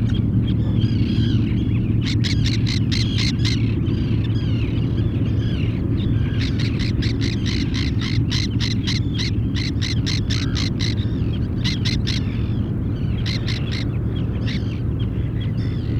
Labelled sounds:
Common Tern (Sterna hirundo)
- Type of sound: call